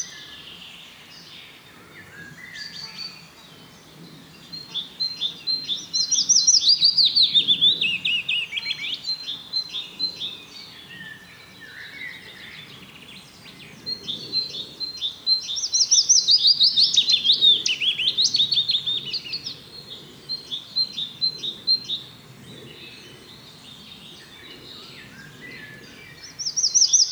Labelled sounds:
Willow Warbler (Phylloscopus trochilus)
- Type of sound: song